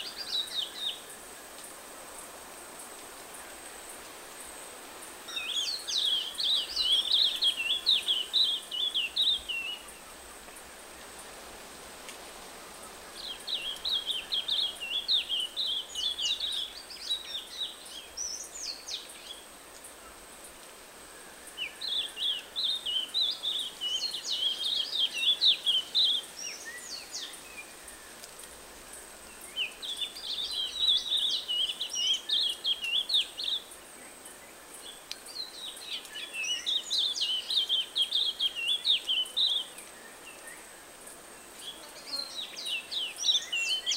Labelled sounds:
Malagasy White-eye (Zosterops maderaspatanus)
- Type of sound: song